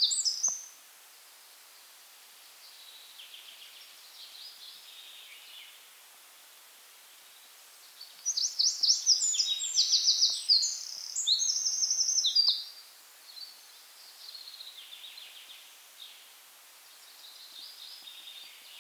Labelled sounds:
Eurasian Wren (Troglodytes troglodytes)
- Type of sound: song